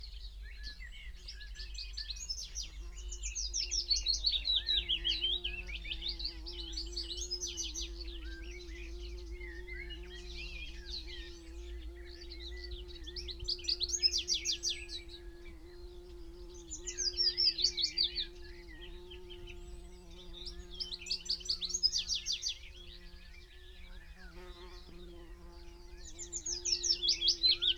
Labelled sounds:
European Goldfinch (Carduelis carduelis)
- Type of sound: song
- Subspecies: carduelis
- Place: Ryedale District, (near Helperthorpe), North Yorkshire, England, United Kingdom
- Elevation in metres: 80
- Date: 2020-06-15 06:04